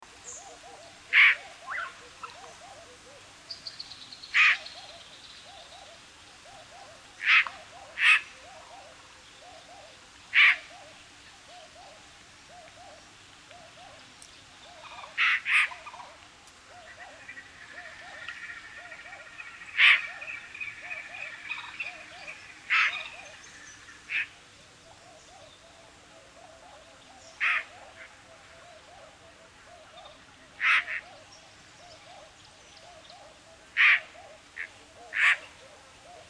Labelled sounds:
Abyssinian Roller (Coracias abyssinicus)
- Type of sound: call
- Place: Airport Road, Gambela, Ethiopia
- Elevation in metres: 500
- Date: 2014-12-16 08:00
- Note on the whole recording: calls from one of a pair of birds perched on top of a tall tree at the edge of a clearing in tall secondary woodland